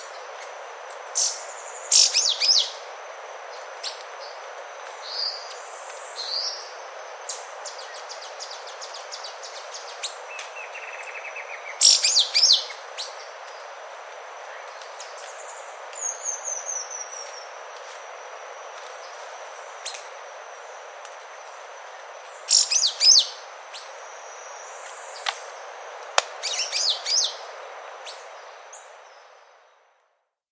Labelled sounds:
Yellow-green Grosbeak (Caryothraustes canadensis)
- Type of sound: call, song
- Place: Green Trail, Reserva Ecológica de Guapiaçu, RJ, Brazil
- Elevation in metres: 170
- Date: 2015-11-25 08:15